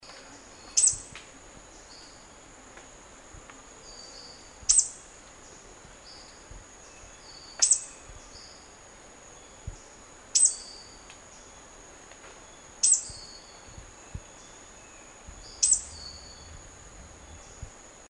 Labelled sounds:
Checker-throated Stipplethroat (Epinecrophylla fulviventris)
- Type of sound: call
- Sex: female
- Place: Rio Silanche, Pedro Vicente Maldonado, Pichincha, Ecuador
- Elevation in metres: 440
- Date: 2008-11-15 12:20